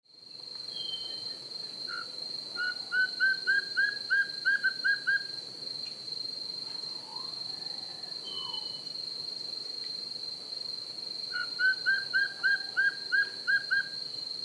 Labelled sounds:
Wing-barred Piprites (Piprites chloris)
- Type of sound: song
- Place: RNA Arrierito Antioqueño, Anorí, Antioquia, Colombia
- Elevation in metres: 1800
- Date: 2017-01-24 07:55